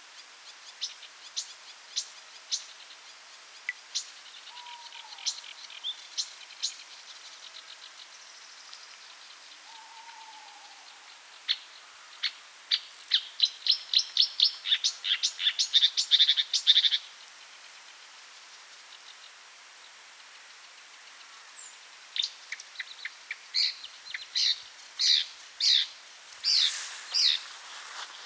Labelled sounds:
Marsh Warbler (Acrocephalus palustris)
- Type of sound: song